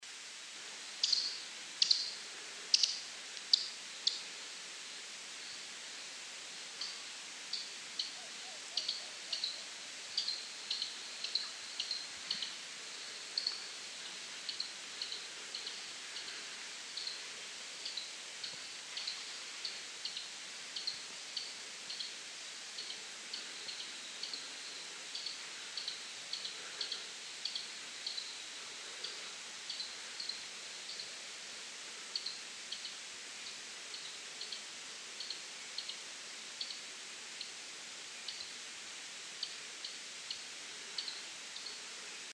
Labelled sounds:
White-throated Treerunner (Pygarrhichas albogularis)
- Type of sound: call
- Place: Parque Nacional La Campana, sector Granizo, Olmué, Quillota, Valparaíso, Chile
- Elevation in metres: 520
- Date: 2022-07-09 11:45
- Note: DCB 845-9